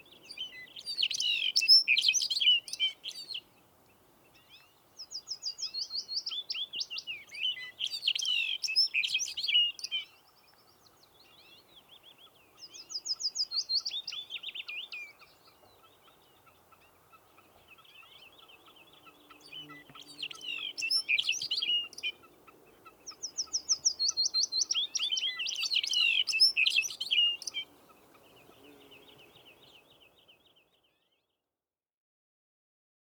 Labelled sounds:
Lapland Longspur (Calcarius lapponicus)
- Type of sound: song